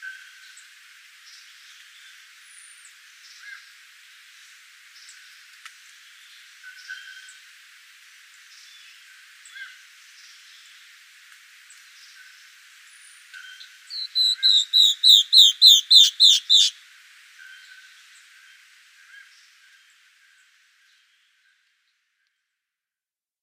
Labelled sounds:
Star-throated Antwren (Rhopias gularis)